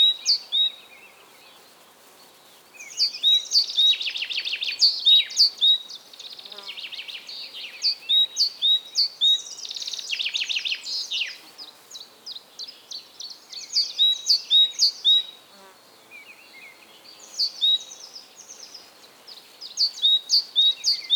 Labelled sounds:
Great Tit (Parus major)
- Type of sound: song